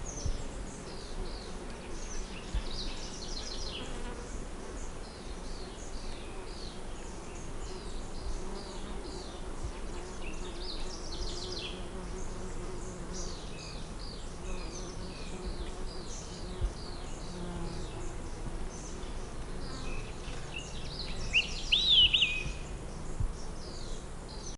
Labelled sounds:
Olive-sided Flycatcher (Contopus cooperi)
- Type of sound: song